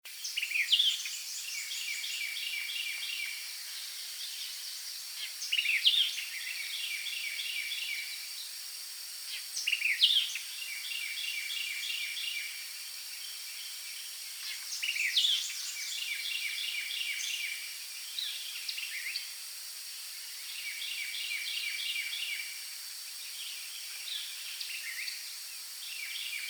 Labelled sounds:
White-eyed Vireo (Vireo griseus)
- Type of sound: song
- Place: Sherbourne NWR, Whiskey Bay Rd, Iberville Par., LA, United States
- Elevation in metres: 10
- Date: 1996-05-01
- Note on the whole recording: Natural song from a bird in understory of deciduous bottomland forest